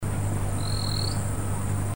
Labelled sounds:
Slender-billed Inezia (Inezia tenuirostris)
- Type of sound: song
- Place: Rio Rancheria (desembocadura), Riohacha, La Guajira, Colombia
- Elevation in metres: 2
- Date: 2000-10-31 16:00